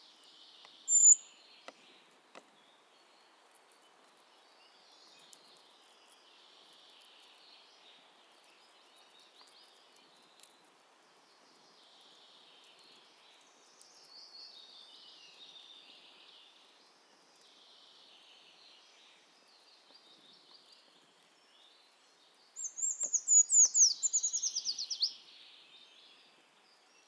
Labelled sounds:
Eurasian Treecreeper (Certhia familiaris)
- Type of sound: call, song
- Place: Almbacken, Säterdalen, Sweden
- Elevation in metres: 130
- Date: 2014-05-29 08:12
- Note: A call and a song phrase from a bird moving up a tree close to me at the edge of the forest